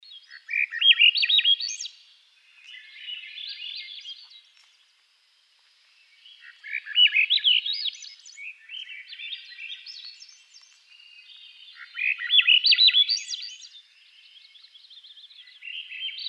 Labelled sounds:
Swainson's Thrush (Catharus ustulatus)
- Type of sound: song
- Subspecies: swainsoni
- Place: Meziadin Lake Provincial Park, British Columbia, Canada
- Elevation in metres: 260
- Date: 2014-06-25 03:44